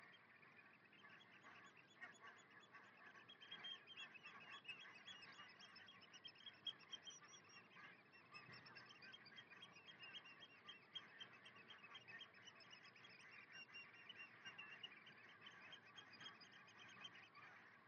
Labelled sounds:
Eurasian Oystercatcher (Haematopus ostralegus)
- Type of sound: call
- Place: Steinburg (near Glückstadt), Schleswig-Holstein, Germany
- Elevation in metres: 0
- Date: 2022-03-24 18:45